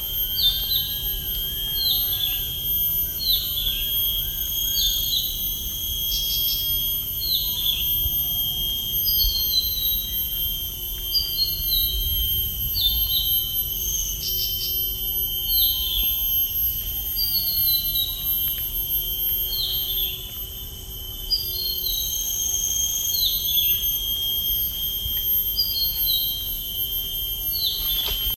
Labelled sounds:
Streaked Bulbul (Ixos malaccensis)